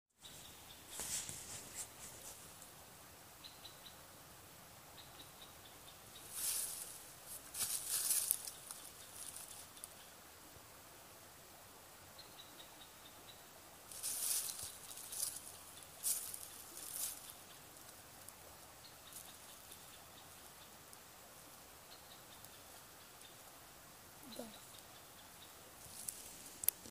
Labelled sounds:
Middle Spotted Woodpecker (Dendrocoptes medius)
- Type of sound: call
- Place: Belić, Valjevo, Serbia
- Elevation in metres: 240
- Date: 2016-12-04
- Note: Habitat: forest in a steep-sided canyon. Bird not moving. Recording was not altered in any way. Thanks to Ulf Elman (Sweden) for genus ID